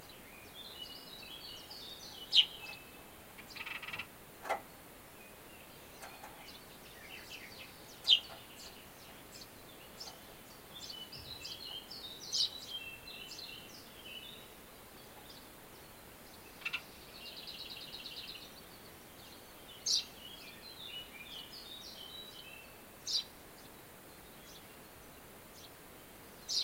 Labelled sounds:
Eurasian Tree Sparrow (Passer montanus)
- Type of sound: call
- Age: adult
- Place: Dubrava, Brescki rajon, Brest Region, Belarus
- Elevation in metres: 160
- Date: 2021-06-07 06:50